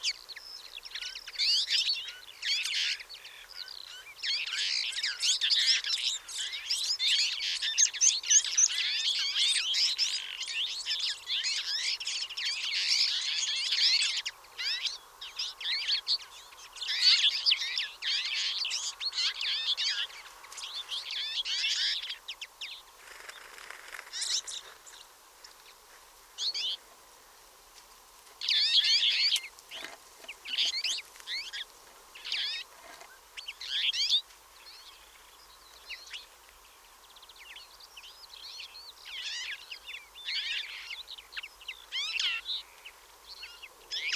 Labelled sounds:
Twite (Linaria flavirostris)
- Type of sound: song